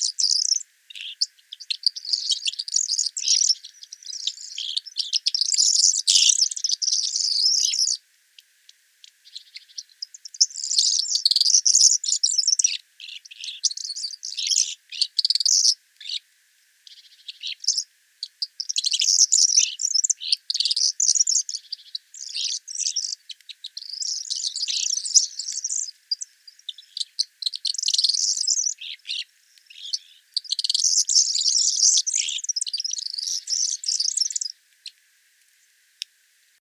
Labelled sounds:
Corn Bunting (Emberiza calandra)
- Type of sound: song